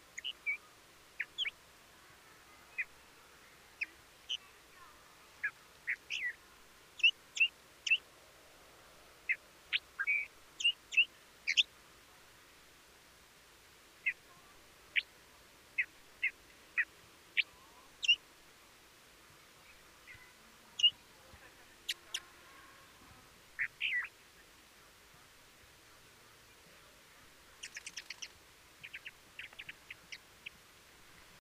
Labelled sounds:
Red Crossbill (Loxia curvirostra)